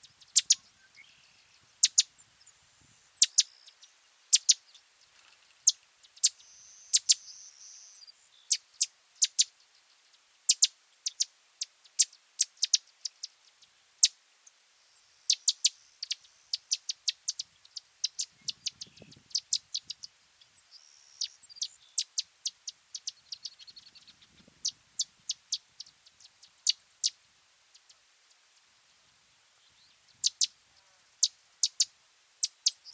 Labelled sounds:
Sedge Wren (Cistothorus stellaris)
- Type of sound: call